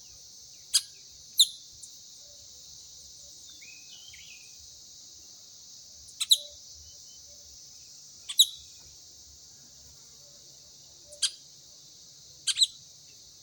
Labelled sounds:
Streaked Flycatcher (Myiodynastes maculatus)
- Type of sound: song